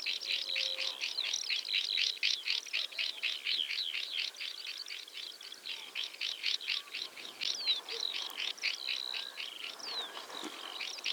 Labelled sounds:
Swinhoe's Snipe (Gallinago megala)